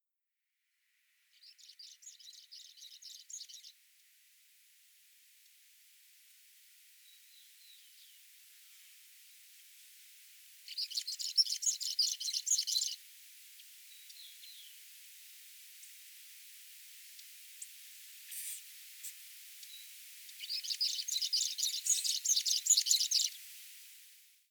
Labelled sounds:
Greater Yellow Finch (Sicalis auriventris)
- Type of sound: song
- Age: adult
- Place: Los Andes, Los Andes, Valparaíso, Chile
- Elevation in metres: 2800
- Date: 2019-12-19 07:30